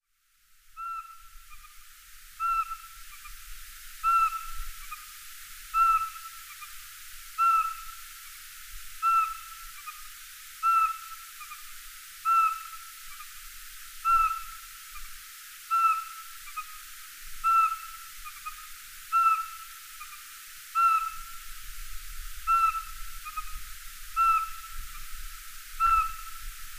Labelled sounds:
Eurasian Pygmy Owl (Glaucidium passerinum)
- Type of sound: song
- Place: Chartreuse mountains, France
- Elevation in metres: 1550
- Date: 2011-03-09 19:15